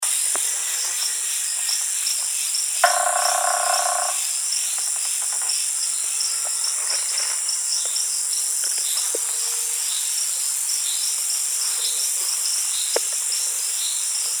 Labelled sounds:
Rufous-headed Woodpecker (Celeus spectabilis)
- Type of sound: drumming
- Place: Portillo, S of Iberia, Madre de Dios, Peru
- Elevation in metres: 300
- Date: 2011-11-19 11:05
- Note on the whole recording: Response to playback from a male (asme bird as XC91678), drumming while perched about 4m up; open Guadua understory